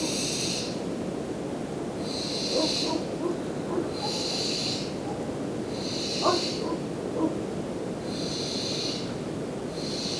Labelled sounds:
Western Barn Owl (Tyto alba)